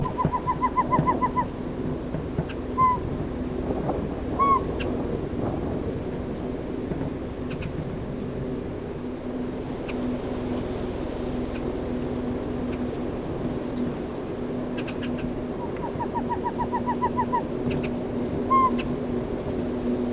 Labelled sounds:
Northern Pygmy Owl (Glaucidium californicum)
- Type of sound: call
- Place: Red Box to Valley Forge Campground, Angeles National Forest, Los Angeles County, California, United States
- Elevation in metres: 1200
- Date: 2016-02-26 12:15
- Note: Recorded in chaparral while the bird was perched in a dead tree that burned in the Station Fire in 2009. Also seen and photographed. The bird was several tens of meters above the bottom of the canyon, which had running water. Trees in the area: canyon live oak, bigcone Douglas-fir, California sycamore. Equipment: Sony PCM-M10, Sennheiser ME62, and a Telinga 22 inch dish. Modifications to the file: cropped